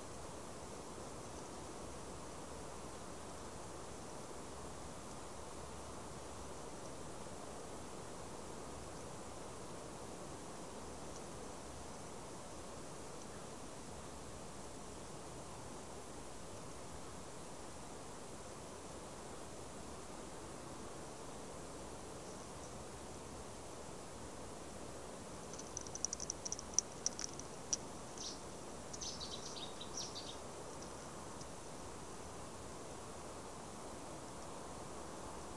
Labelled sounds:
Cetti's Warbler (Cettia cetti)
- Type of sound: song